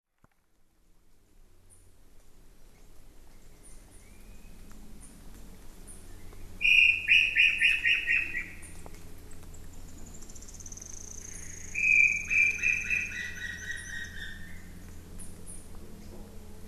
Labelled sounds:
Brown Tinamou (Crypturellus obsoletus)
- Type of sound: song
- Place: Campo Belo do Sul - Santa Catarina State, Brazil
- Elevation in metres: 1017
- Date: 2011-06-17 08:36
- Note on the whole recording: Duet; short song